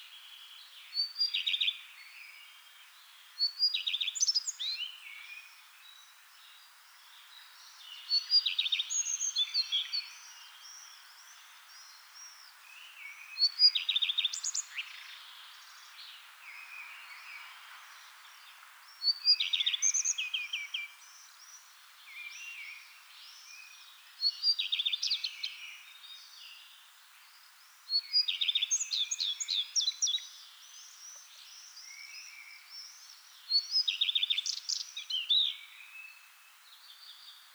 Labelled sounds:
Common Redstart (Phoenicurus phoenicurus)
- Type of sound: song